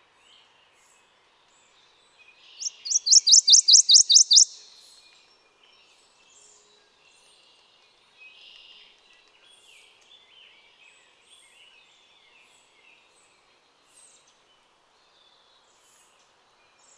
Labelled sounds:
Prothonotary Warbler (Protonotaria citrea)